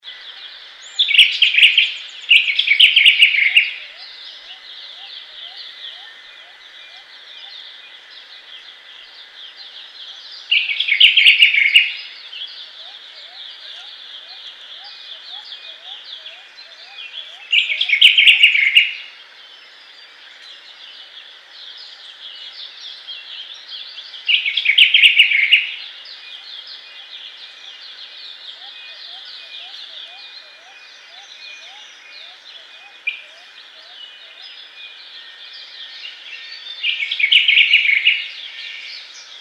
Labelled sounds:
Slaty Robin (Peneothello cyanus)
- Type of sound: song
- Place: near Kumul Lodge, Enga province, Papua New Guinea
- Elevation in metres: 2400
- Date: 2007-07-04 06:34